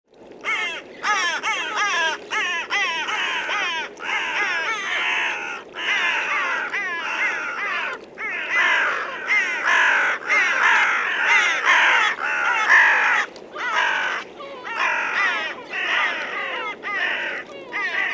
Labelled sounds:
Hooded Crow (Corvus cornix)
- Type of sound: call, flight call
- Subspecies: cornix
- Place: Gmina Serock (near Serock), Powiat legionowski, Mazowieckie, Poland
- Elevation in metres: 110
- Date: 2021-02-05 08:00